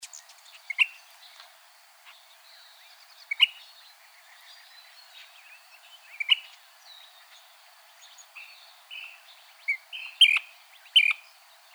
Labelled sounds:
Ash-throated Flycatcher (Myiarchus cinerascens)
- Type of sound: call
- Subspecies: cinerascens
- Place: Portal, Arizona, United States
- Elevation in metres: 1400
- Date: 2011-07-12 06:47